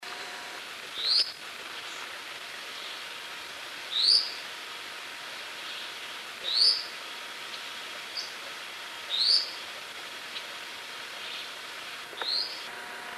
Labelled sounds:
Yellow-olive Flatbill (Tolmomyias sulphurescens)
- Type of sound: call
- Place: Serra do Japi, Jundiaí, São Paulo, Brazil
- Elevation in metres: 990
- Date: 1990-11-24 11:00